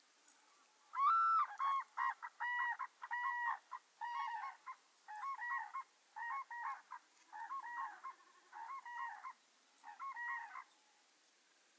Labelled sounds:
Common Crane (Grus grus)
- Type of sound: duet, song
- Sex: female, male
- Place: Lawki Swamp, Biebrza NP, Gm. Trzcianne, moniecki, podlaskie, Poland
- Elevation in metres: 100
- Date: 2020-05-23 18:30
- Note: automatic record